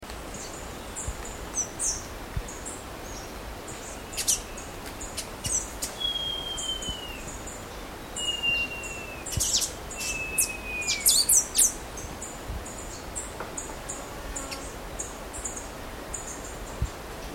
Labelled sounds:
Black-and-yellow Tanager (Chrysothlypis chrysomelas)
- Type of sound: call
- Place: Las Minas (Caribbean), Cocle Province, Panama
- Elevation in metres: 850
- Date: 2008-10-17 7:18